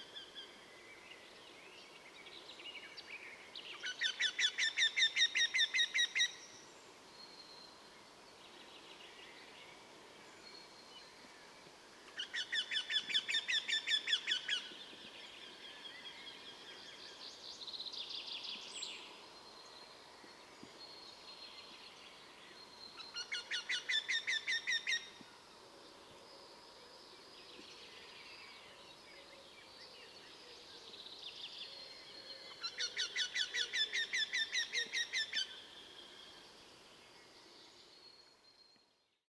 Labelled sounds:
Eurasian Wryneck (Jynx torquilla)
- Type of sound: song